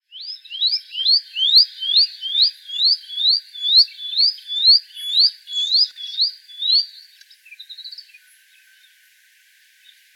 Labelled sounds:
Kalahari Scrub Robin (Cercotrichas paena)
- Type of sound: call
- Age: adult
- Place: Ditsobotla Local Municipality (near Dupperspos), Ngaka Modiri Molema, North West, South Africa
- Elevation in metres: 1500
- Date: 2020-11-20 07:30
- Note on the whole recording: Variety of calls from one bird in thornveld. Amplification Peak -3.0dB, Noise Reduction 6dB, Spectral delete applied